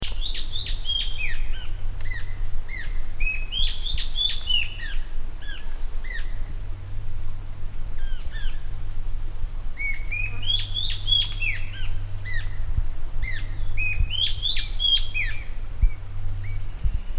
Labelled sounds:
Amazonian Streaked Antwren (Myrmotherula multostriata)
- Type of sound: call
- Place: Fazenda Marandu, Juína, Mato Grosso, Brazil
- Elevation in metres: 320
- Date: 2012-01-17 16:52
- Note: As margens do rio Juinão. Expedição chocante na companhia do meu amigo/irmão, Vitor Torga